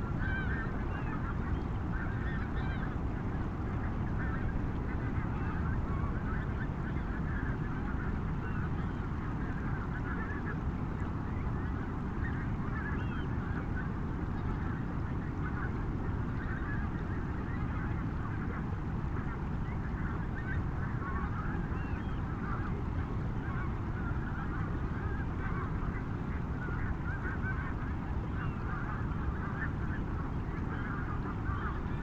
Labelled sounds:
Pink-footed Goose (Anser brachyrhynchus)